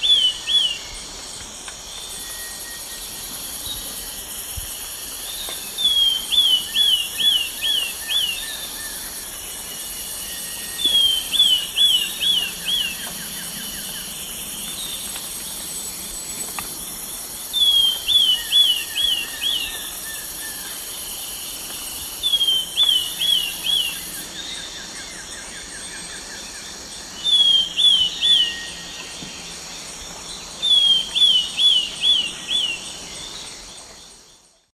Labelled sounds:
Chestnut-crowned Becard (Pachyramphus castaneus)
- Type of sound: song